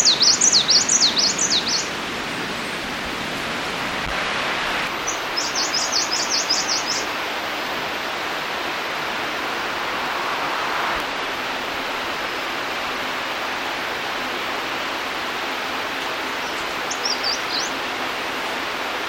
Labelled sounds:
Blyth's Leaf Warbler (Phylloscopus reguloides)
- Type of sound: song